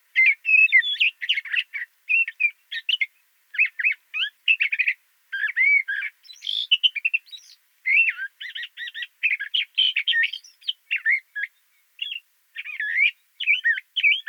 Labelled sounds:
LeConte's Thrasher (Toxostoma lecontei)
- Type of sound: song